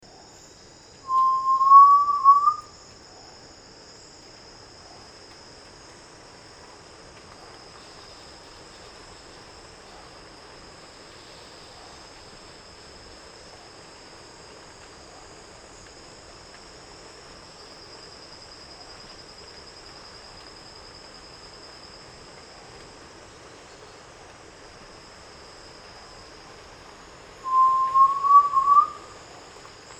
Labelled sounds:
Choco Tinamou (Crypturellus kerriae)
- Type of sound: song
- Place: Cerro Pirre, northwestern slope middle camp, Darien, Panama
- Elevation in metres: 400
- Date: 2013-03-21 17:30
- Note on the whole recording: natural vocalization; song from a bird on the ground in tall primary forest with a very dense understory, on a steep slope. The bird was seen after playback of this cut